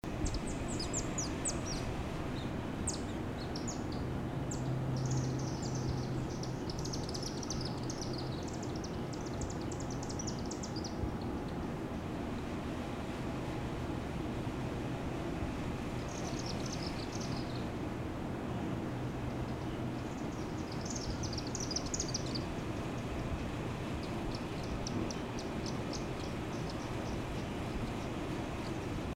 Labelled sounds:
Chimney Swift (Chaetura pelagica)
- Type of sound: flight call
- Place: A-Lot, Palmer Woods, Cornell University, Ithaca, Tompkins County, New York, United States
- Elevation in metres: 260
- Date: 2018-06-12 07:30